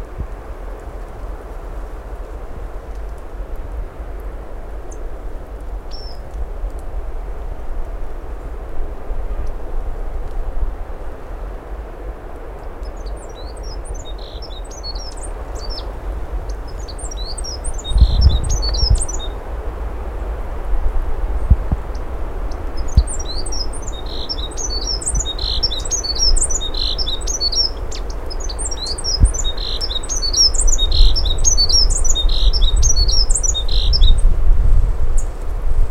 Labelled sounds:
Timberline Wren (Thryorchilus browni)
- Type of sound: song